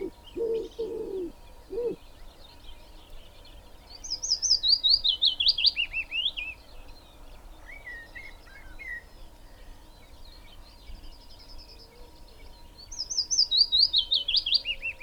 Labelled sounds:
Willow Warbler (Phylloscopus trochilus)
- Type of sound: song